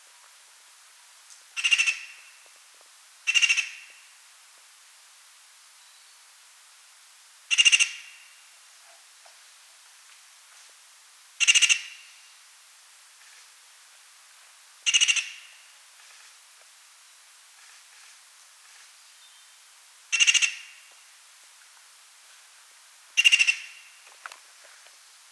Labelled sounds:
Tufted Jay (Cyanocorax dickeyi)
- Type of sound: call
- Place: Reserva de la Chara Pinta (Tufted Jay Preserve), Sinaloa, Mexico
- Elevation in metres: 2200
- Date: 2020-07-10 20:30